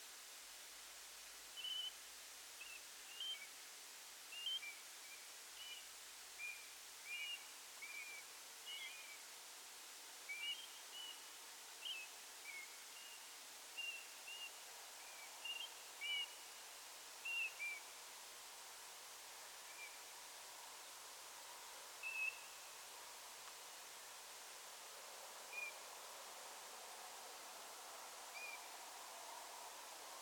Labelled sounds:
European Golden Plover (Pluvialis apricaria)
- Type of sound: flight call, nocturnal flight call
- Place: Hov, Uppsala, Uppsala län, Sweden
- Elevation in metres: 30
- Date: 2023-05-04 23:25
- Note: HPF 3000, AMP 9dB, LPF 5000